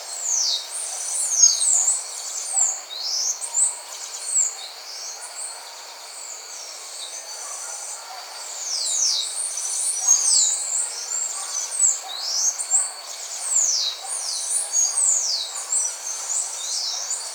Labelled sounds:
Bananaquit (Coereba flaveola)
- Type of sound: song